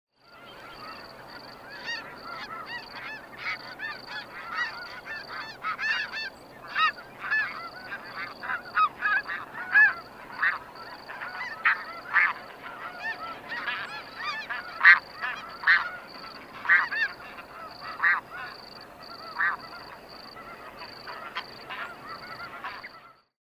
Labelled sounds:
Snow Goose (Anser caerulescens)
- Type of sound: flight call
- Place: Vendel Road, Salton Sea NWR, Brawley, Imperial County, California, United States
- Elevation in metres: -70
- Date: 2018-01-30 10:11